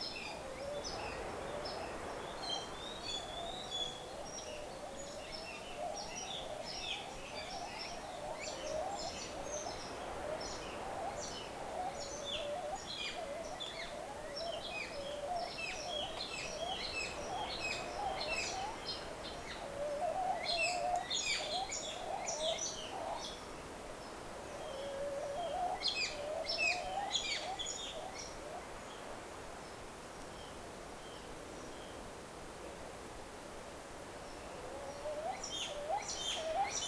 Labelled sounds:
Grey-faced Petrel (Pterodroma gouldi)
- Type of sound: flight call